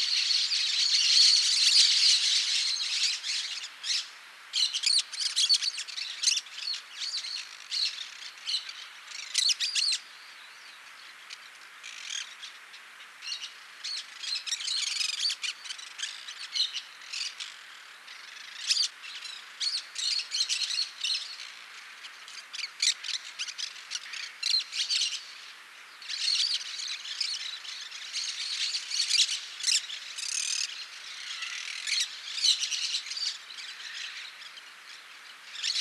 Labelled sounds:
Cliff Parakeet (Myiopsitta luchsi)